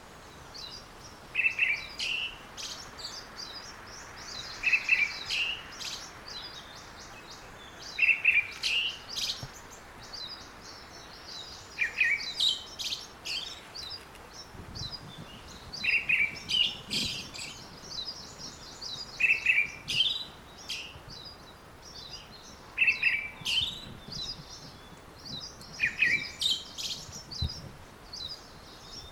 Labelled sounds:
Grey-sided Thrush (Turdus feae)
- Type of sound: song